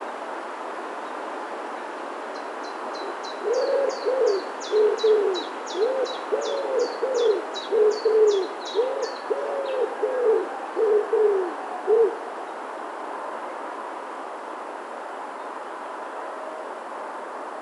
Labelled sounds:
Common Wood Pigeon (Columba palumbus)
- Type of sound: song
- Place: Augsburg, Stadtwald, near Lech km: 49, 6, Germany
- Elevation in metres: 500
- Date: 2014-06-18 11:00